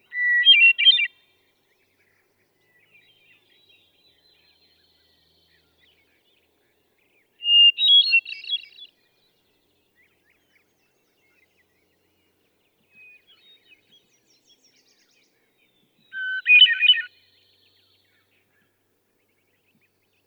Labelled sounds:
Hermit Thrush (Catharus guttatus)
- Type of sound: song